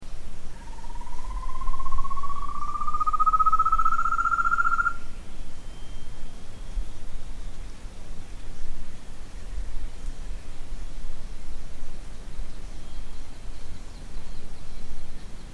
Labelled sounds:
Rufous-tailed Antthrush (Chamaeza ruficauda)
- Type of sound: song
- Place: Pico da Caledônia, Nova Friburgo, RJ, Brazil
- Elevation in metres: 1800
- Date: 2014-09-28 14:06
- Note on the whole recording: Samples of song from skulking bird near roadside and drainage culvert while I attempted to record Gray-winged Cotinga